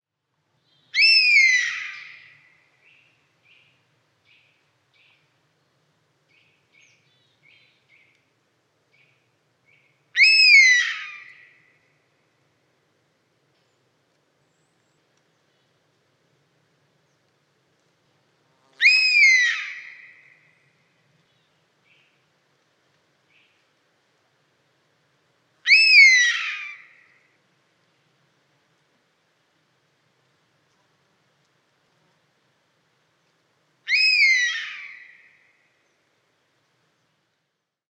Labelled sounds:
European Honey Buzzard (Pernis apivorus)
- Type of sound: alarm call
- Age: adult
- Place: Forsbacka, Vindeln Municipality, Västerbottens län, Sweden
- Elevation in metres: 220
- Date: 2023-08-14 11:30
- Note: SNR 60dB (ISO/ITU). Adult calling repeatedly perched in tree 50 m away from nest tree